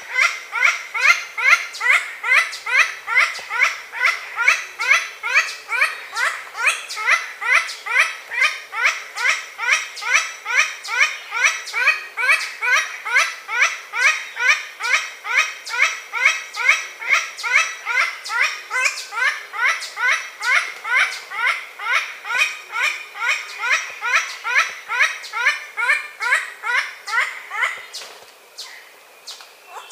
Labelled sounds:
Groove-billed Toucanet (Aulacorhynchus sulcatus)
- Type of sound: song